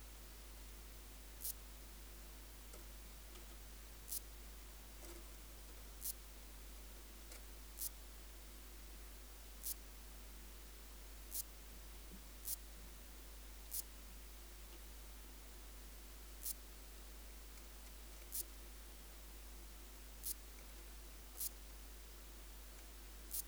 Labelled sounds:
Bei-Bienko's Bush-cricket (Yersinella beybienkoi)
- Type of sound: calling song